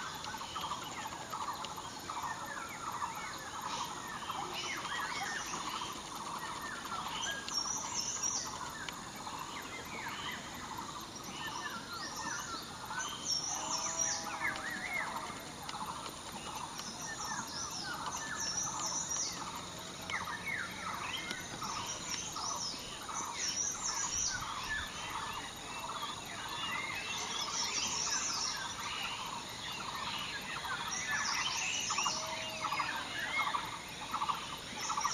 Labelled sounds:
Blue-throated Barbet (Psilopogon asiaticus)
- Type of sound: song